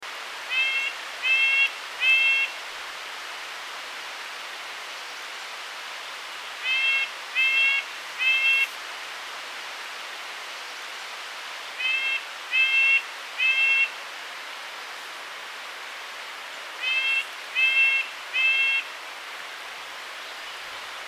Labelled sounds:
Red-breasted Nuthatch (Sitta canadensis)
- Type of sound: call
- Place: Wenas Campground, WA, United States
- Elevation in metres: 750
- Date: 2015-06-19 10:10